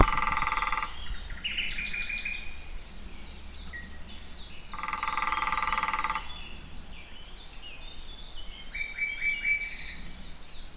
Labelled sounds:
Lesser Spotted Woodpecker (Dryobates minor)
- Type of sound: drumming
- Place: Brandenburg (near Gartz (Oder)), Gryfino County, Brandenburg, Germany
- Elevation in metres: 10
- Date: 2017-05-06 14:00